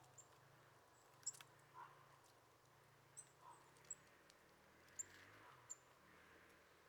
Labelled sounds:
Willow Tit (Poecile montanus)
- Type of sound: flight call
- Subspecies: salicarius
- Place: Profen, Sachsen-Anhalt, Germany
- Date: 2018-01-06